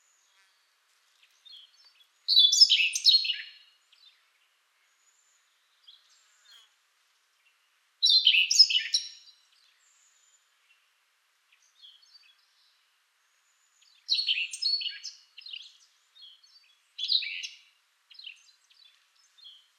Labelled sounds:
Orange-billed Nightingale-Thrush (Catharus aurantiirostris)
- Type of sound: song